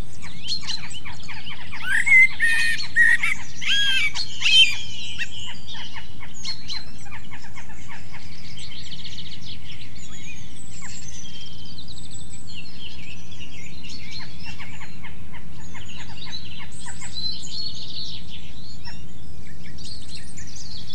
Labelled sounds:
Common Blackbird (Turdus merula)
- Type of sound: song